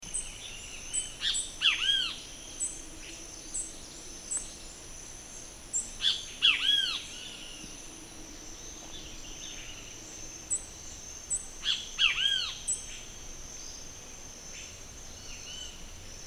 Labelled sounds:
Great Kiskadee (Pitangus sulphuratus)
- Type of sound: song
- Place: Reserva Ecológica dos Petroleiros, Tinguá, Nova Iguaçu, RJ, Brazil
- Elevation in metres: 90
- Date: 2017-02-28 17:30